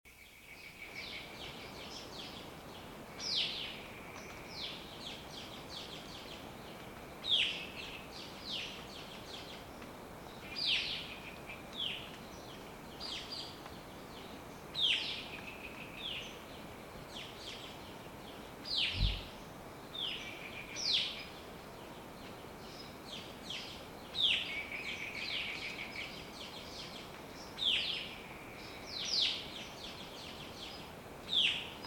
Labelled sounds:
White-capped Tanager (Sericossypha albocristata)
- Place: Vereda Carrizal, Sisavita, Colombia
- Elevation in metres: 2400
- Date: 2002-03-20